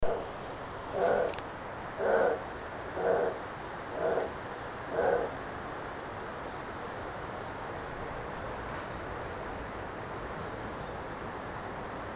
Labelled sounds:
Bare-throated Tiger Heron (Tigrisoma mexicanum)
- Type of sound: call
- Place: Puntarenas, Costa Rica
- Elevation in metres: 5
- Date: 2012-12-25 19:00
- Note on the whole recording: Recorded during the start of the breeding season. It was observed that they are building the nest. Full Moon. Reserva Natural Absoluta Cabo Blanco